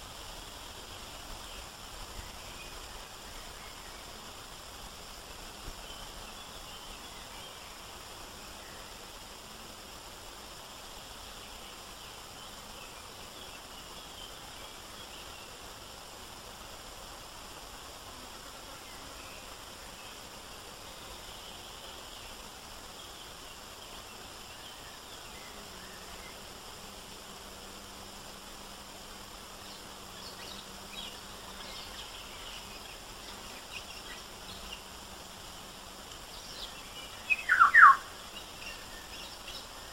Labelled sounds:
Eurasian Golden Oriole (Oriolus oriolus)
- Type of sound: song